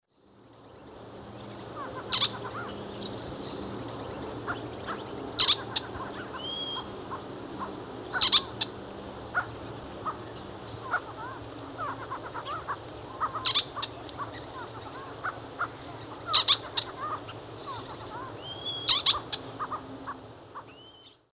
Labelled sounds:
Grey-and-white Tyrannulet (Pseudelaenia leucospodia)
- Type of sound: song
- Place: Guayas: Salinas, Ecuador
- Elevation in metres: 10